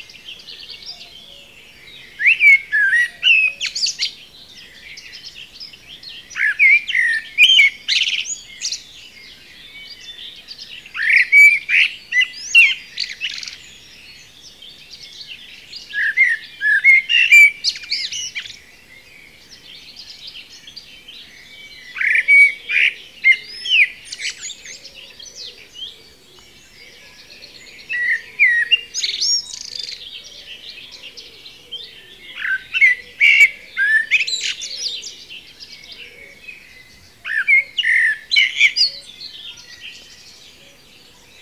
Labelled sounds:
Common Blackbird (Turdus merula)
- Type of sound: song